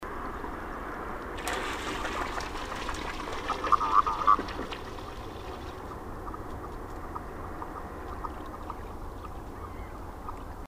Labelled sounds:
Common Merganser (Mergus merganser)
- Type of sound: call
- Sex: male
- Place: Upper Hanover (near Pennsburg), Montgomery, Pennsylvania, United States
- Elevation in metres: 90
- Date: 2014-03-27 06:56